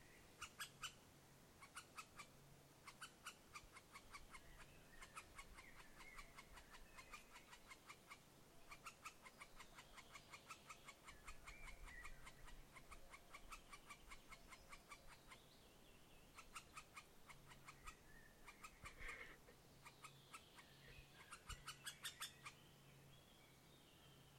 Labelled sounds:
Middle Spotted Woodpecker (Dendrocoptes medius)
- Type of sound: call
- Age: juvenile
- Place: near Stara Dabrowa, mazowieckie, Poland
- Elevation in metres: 0
- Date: 2015-06-02 07:00
- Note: Juvenile in hole nest in aspen (Populus tremula)